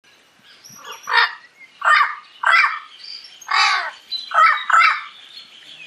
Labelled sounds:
Turquoise-fronted Amazon (Amazona aestiva)
- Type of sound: song
- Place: Pousada Piuval, Transpantaneira km 12, Poconé, MT, Brazil
- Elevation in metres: 120
- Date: 2017-10-14 16:25